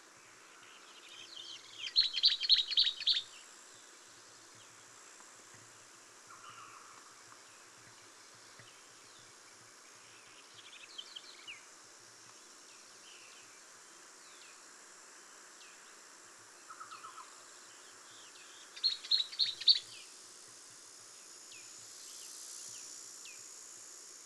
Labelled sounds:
Des Murs's Wiretail (Sylviorthorhynchus desmurii)
- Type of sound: song